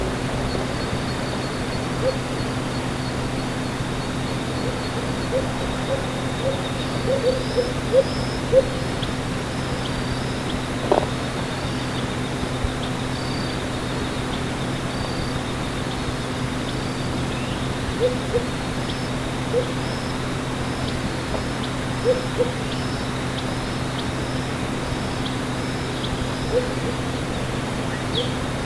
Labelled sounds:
Lesson's Motmot (Momotus lessonii)
- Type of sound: song?
- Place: Yucatan, Uxmal Ruins, Mexico
- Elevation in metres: 40
- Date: 1990-10-16
- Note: Probably two individuals calling